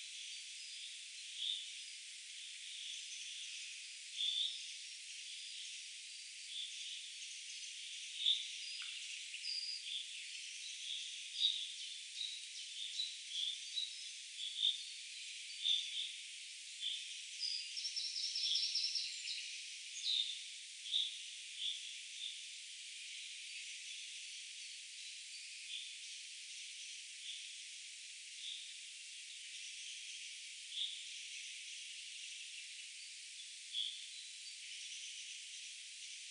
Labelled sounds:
Common Chaffinch (Fringilla coelebs)